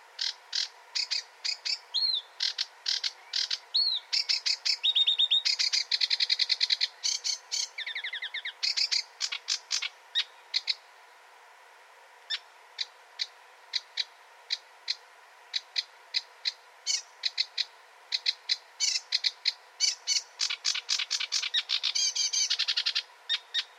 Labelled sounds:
Sedge Warbler (Acrocephalus schoenobaenus)
- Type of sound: song